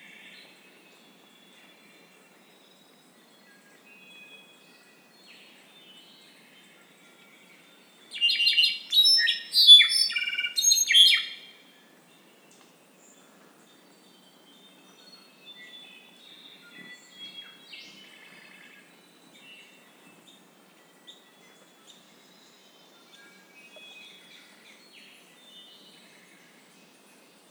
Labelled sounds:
Slate-colored Solitaire (Myadestes unicolor)
- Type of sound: song